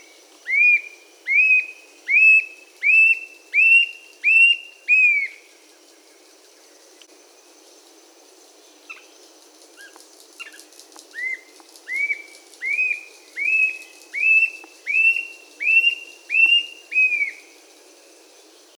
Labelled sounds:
Grey-hooded Attila (Attila rufus)
- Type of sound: song